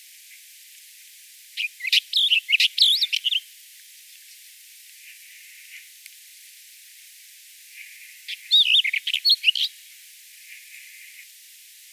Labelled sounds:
Black Wheatear (Oenanthe leucura)
- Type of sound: song
- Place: Castillo Monte Aragon, Huesca, Spain
- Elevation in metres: 600
- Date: 2015-03-06 15:30